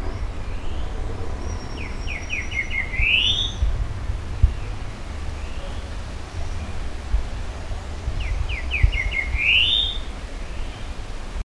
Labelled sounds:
Blue-grey Saltator (Saltator coerulescens)
- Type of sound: song